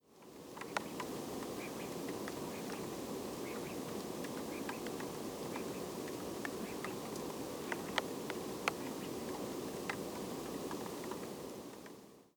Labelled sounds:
Common Quail (Coturnix coturnix)
- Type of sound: nocturnal flight call
- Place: Tarnos, Landes, Nouvelle-Aquitaine, France
- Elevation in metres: 40
- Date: 2020-05-01 01:14
- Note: Calls under the rain Filters used : high pass filter : 1000 kHz - 12 dB, amplify : 15dB, fade in, fade out